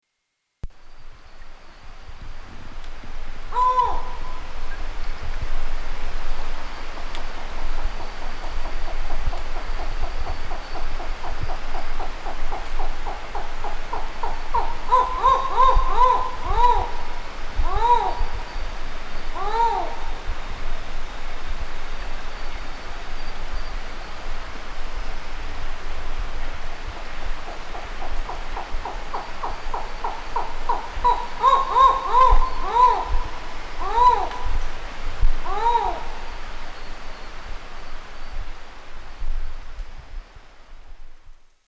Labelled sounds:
Collared Forest Falcon (Micrastur semitorquatus)
- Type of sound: call, song
- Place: APA Capivari Monos, São Paulo, SP, Brazil
- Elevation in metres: 760
- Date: 2010-11-19 18:00